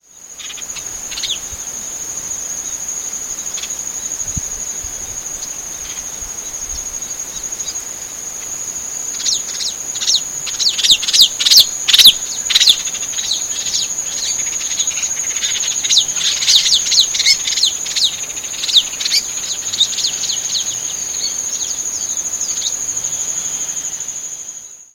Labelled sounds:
Brown-and-yellow Marshbird (Pseudoleistes virescens)
- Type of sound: call
- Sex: female, male
- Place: Laguna del Diario, Maldonado, Uruguay
- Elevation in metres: 5
- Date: 2013-12-21 10:00
- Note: Several bird (a flock) calls and flying